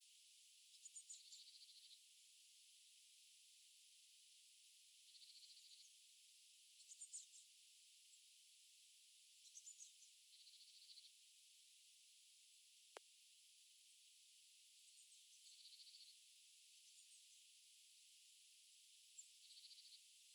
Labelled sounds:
Eurasian Blue Tit (Cyanistes caeruleus)
- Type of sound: call
- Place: Siebentischwald, Augsburg, Bavarian Swabia, Bavaria, Germany
- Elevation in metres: 500
- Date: 2015-01-22 12:00
- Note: - 'call by searching for food' >> in mixed forest - sound was trapped - For all improvement suggestions of this Bird I would be obliged!